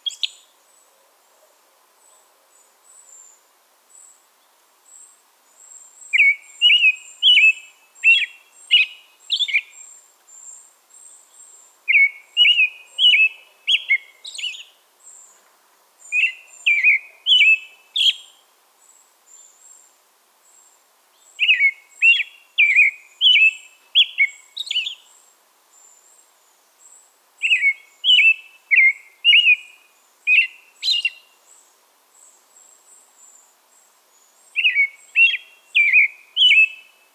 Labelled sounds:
American Robin (Turdus migratorius)